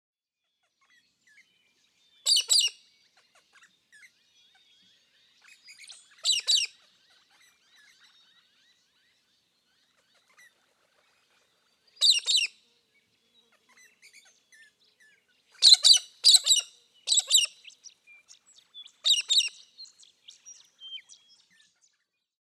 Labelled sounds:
Galah (Eolophus roseicapilla)
- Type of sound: call
- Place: Yathong Nature Reserve, Eastern Boundary, New South Wales, Australia
- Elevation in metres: 190
- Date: 2021-10-05 08:30